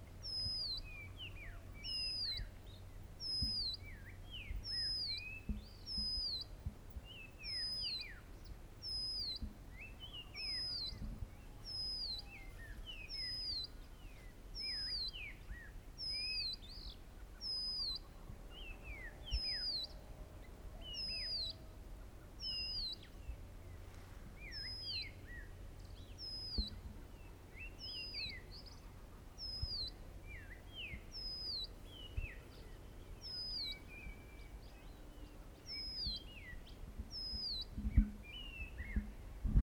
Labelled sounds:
Band-winged Nightjar (Systellura longirostris)
- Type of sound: song